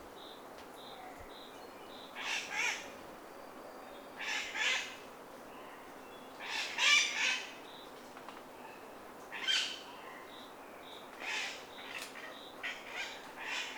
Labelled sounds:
Scarlet-fronted Parakeet (Psittacara wagleri)
- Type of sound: call